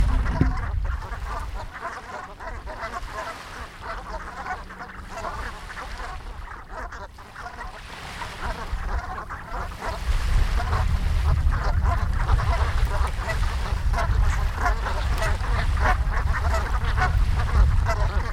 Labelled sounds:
Brant Goose (Branta bernicla)
- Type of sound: call
- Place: South Amboy, Middlesex County, New Jersey, United States
- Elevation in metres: 0
- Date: 2019-11-09 08:00
- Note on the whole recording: Honk and Bleat